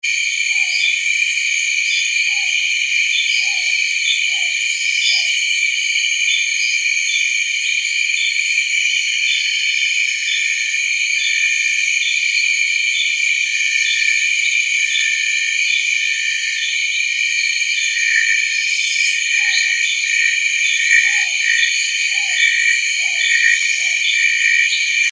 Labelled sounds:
Sjöstedt's Barred Owlet (Glaucidium sjostedti)
- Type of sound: song
- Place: Rengo Camp, Korup National Park, Cameroon
- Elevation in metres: 100
- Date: 2012-03-29
- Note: singing from inside the forest, loads of insect noise I tried to filter out